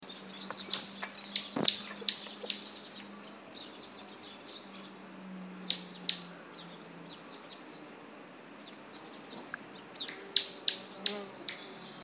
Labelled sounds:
Swinhoe's Pheasant (Lophura swinhoii)
- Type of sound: alarm call
- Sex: male
- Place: Pinglin, New Taipei City, Taiwan
- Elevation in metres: 600
- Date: 2017-05-22 14:09
- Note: A single male was standing still on trail and calling several minutes. Probably warning to recordist